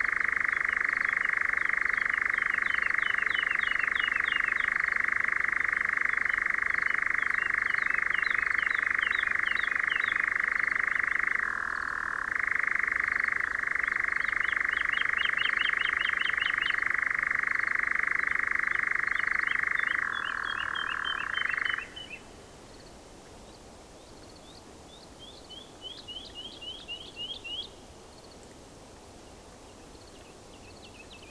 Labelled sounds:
European Nightjar (Caprimulgus europaeus)
- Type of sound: song